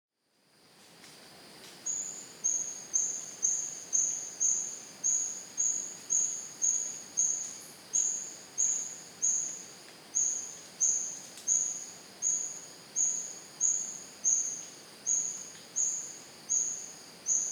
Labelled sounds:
Rufous Fantail (Rhipidura rufifrons)
- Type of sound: call, song
- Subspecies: intermedia
- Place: Paluma Range National Park, Queensland, Australia
- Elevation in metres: 900
- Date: 2022-02-11 06:00
- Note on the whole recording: Long series of high-pitched notes building int a single song phrase at the end of this cut. One of the first birds to call at dawn